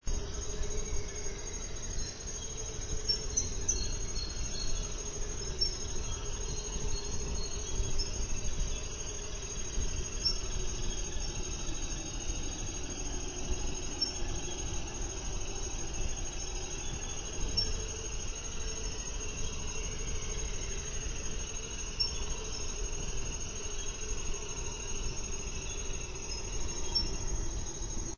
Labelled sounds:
Plain-brown Woodcreeper (Dendrocincla fuliginosa)
- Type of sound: song
- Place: Manaus, Amazonas, Brazil
- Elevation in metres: 120
- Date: 2011-07-02 05:30
- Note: This bird makes a weird sequences of chattering for about 25 seconds. Recorded really early as you can tell by the Howler monkeys in the background. I want to thank Thiago V.V. Costa for ID´ing this bird